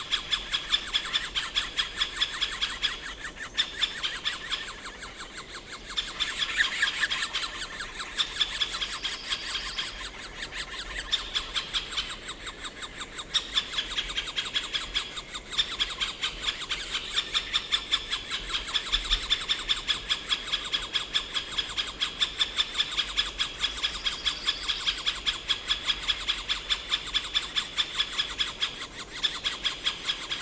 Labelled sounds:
Middle Spotted Woodpecker (Dendrocoptes medius)